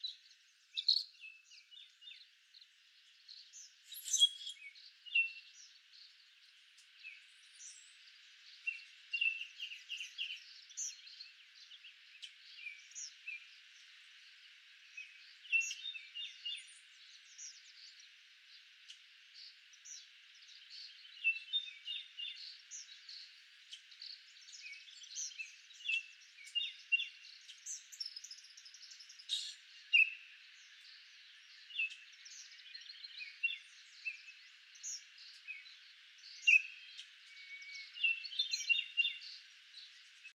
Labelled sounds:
Baltimore Oriole (Icterus galbula)